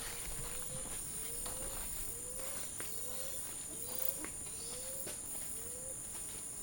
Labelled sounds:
Tanna Fruit Dove (Ptilinopus tannensis)
- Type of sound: call
- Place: Cook's Bay lower northern river plantation, Vanuatu
- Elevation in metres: 17
- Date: 2020-12-11 15:57